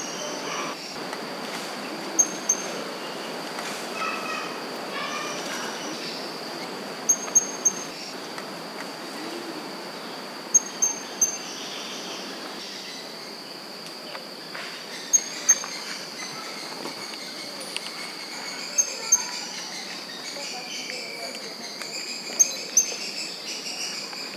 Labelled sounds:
Damar Flycatcher (Ficedula henrici)
- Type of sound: call